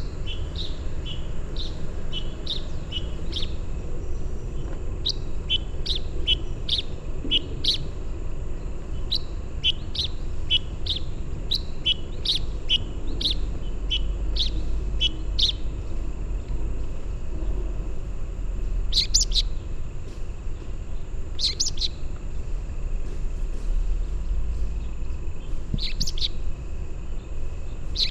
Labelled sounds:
Black Bulbul (Hypsipetes leucocephalus)